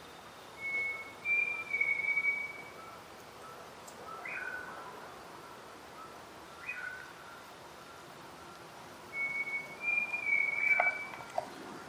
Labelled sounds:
Pavonine Cuckoo (Dromococcyx pavoninus)
- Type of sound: song
- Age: adult
- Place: Parque Estadual Altamiro de Moura Pacheco, Goianápolis, Goiás, Brazil
- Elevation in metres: 800
- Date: 2022-08-19 5:28